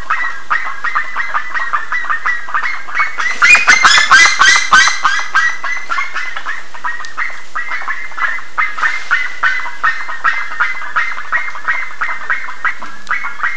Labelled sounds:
Cauca Guan (Penelope perspicax)
- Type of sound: alarm call